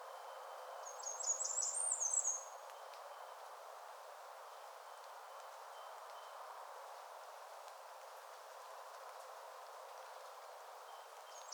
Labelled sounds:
Blackburnian Warbler (Setophaga fusca)
- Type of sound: song
- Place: Halifax, Halifax Regional Municipality, Nova Scotia, Canada
- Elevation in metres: 70
- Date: 2015-05-30 07:00
- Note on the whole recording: Bird recorded in primarily coniferous section of forest with small ephemeral pond. Spontaneously singing at a similar rate to that in the recording for 10+ minutes. I couldn't find it in the trees at the time of the recording (it was on the other side of the wet area). Although I am not 100% certain, I've labelled this as a Blackburnian Warbler. It seems to be a combination of song types I've seen flipping through sonograms on XC. Please add any comments in the discussion (agree or disagree and why)